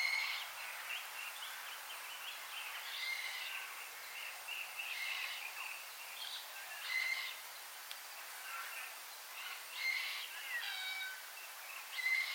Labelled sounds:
Red-tailed Black Cockatoo (Calyptorhynchus banksii)
- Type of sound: call